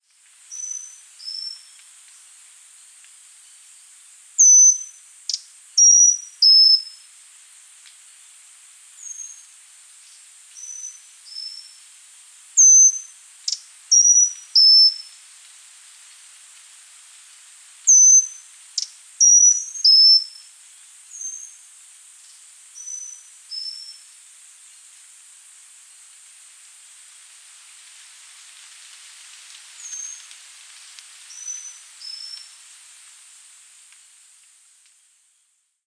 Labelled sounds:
Pygmy Cupwing (Pnoepyga pusilla)
- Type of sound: song
- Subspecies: lepida
- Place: Silahi Sabungan, Kabupaten Dairi, Sumatera Utara, Indonesia
- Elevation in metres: 1700
- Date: 2019-09-15 08:00